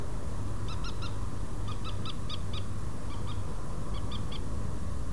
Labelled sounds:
Common Moorhen (Gallinula chloropus)
- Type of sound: flight call, nocturnal flight call
- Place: Great Britain (near Hunmanby), North Yorkshire, England, United Kingdom
- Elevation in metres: 60
- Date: 2021-06-10 23:00